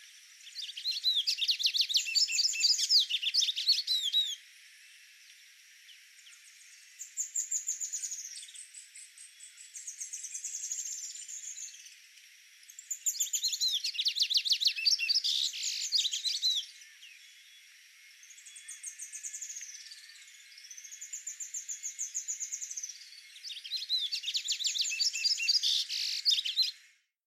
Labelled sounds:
Variable Seedeater (Sporophila corvina)
- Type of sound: song
- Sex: male
- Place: Mindo, Pichincha, Ecuador
- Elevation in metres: 1200
- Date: 2015-03-08 13:30